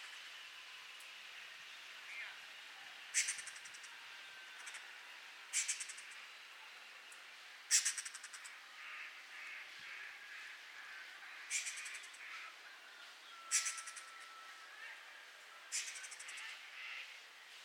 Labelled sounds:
Band-backed Wren (Campylorhynchus zonatus)
- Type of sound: call